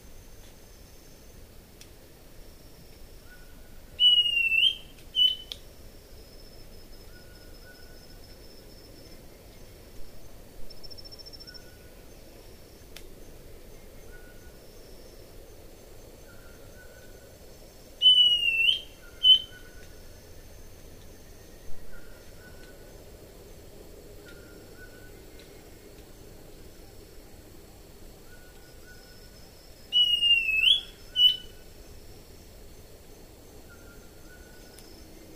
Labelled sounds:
Guianan Schiffornis (Schiffornis olivacea)
- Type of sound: song